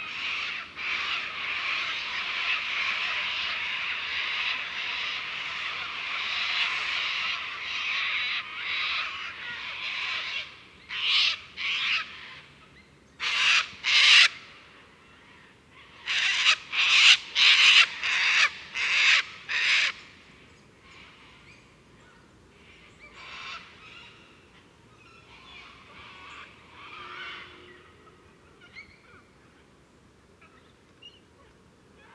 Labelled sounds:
Sulphur-crested Cockatoo (Cacatua galerita)